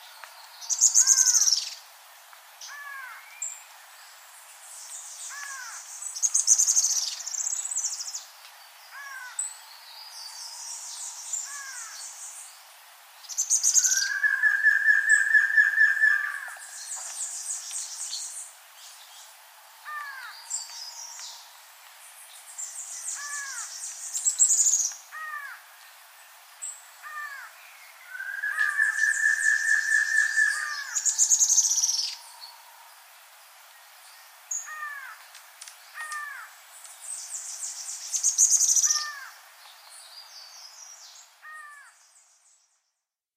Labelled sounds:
Pallid Spinetail (Cranioleuca pallida)
- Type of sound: song
- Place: Parque Estadual Intervales, SP, Brazil
- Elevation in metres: 800
- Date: 2016-09-13 06:30